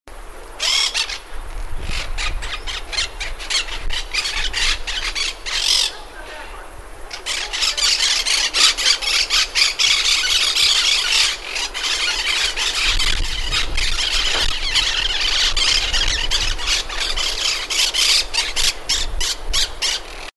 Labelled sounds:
Monk Parakeet (Myiopsitta monachus)
- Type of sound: call
- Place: Laguna Capitan, Cuenca Upper Yacare Sur, Dpto Presidente Hayes, Paraguay
- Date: 2007-10-02 8:00